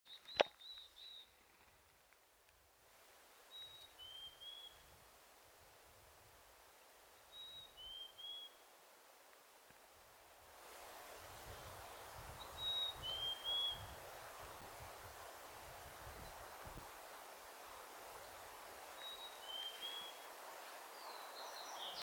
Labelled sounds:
Mountain Chickadee (Poecile gambeli)
- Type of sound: song
- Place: Mt Pinos, Ventura County, California, United States
- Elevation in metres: 2700
- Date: 2017-05-19 10:00